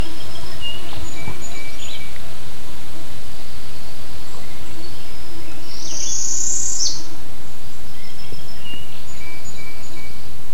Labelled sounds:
Northern Parula (Setophaga americana)
- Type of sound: song
- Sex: male
- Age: adult
- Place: High Bridge Road At Campbell Road, Mount Stewart, Prince Edward Island, Canada
- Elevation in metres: 20
- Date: 2020-06-13 08:50